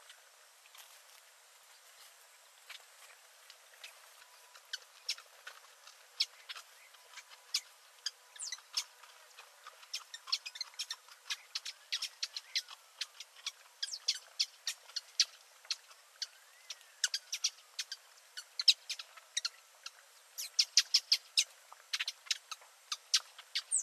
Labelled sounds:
Black-headed Weaver (Ploceus melanocephalus)